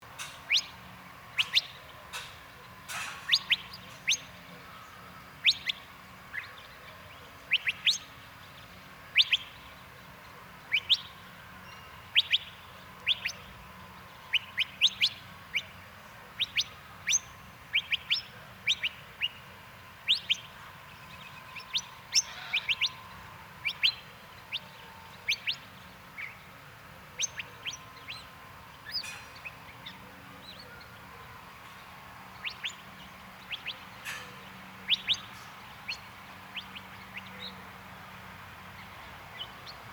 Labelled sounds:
Curve-billed Thrasher (Toxostoma curvirostre)
- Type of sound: call
- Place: Willcox, Cochise County, Arizona, United States
- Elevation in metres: 1300
- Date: 2019-07-25 08:00
- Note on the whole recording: About 15m away on telephone wire in town